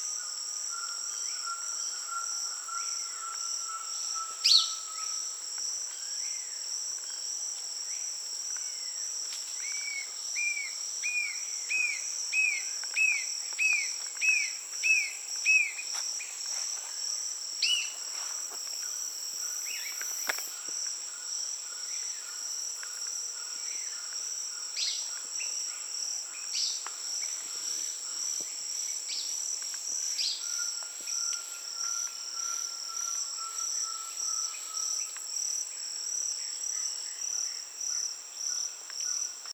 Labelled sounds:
Ihering's Antwren (Myrmotherula iheringi)